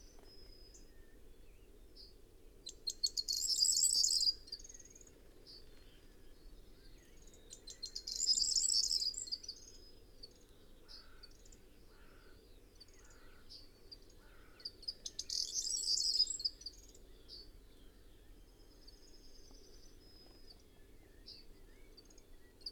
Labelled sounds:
Corn Bunting (Emberiza calandra)
- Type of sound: song
- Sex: male
- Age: adult
- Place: Ryedale District, (near West Lutton), North Yorkshire, England, United Kingdom
- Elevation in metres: 90
- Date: 2019-06-07 05:09